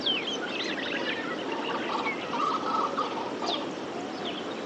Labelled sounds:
Greater Ani (Crotophaga major)
- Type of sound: song
- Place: Majagual, Esmeraldas, Ecuador
- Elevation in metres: 0
- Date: 2013-06-04 07:00
- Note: According to Birds of Ecuador, not known from anywhere near Esmeraldas province. However in recent years it has been found to be more widespread in western Ecuador. This poor cut is uploaded just as documentation of its existence here